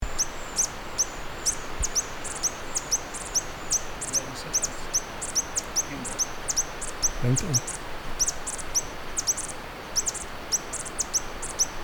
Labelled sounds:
Rufous-gaped Hillstar (Urochroa bougueri)
- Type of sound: call
- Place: Road to San Jose del Palmar, Serrania de las Paraguas, Choco, Colombia
- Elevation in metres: 1800
- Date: 2008-07-31 12:20
- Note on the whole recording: alarm calls from a bird perched near a Tiny Hawk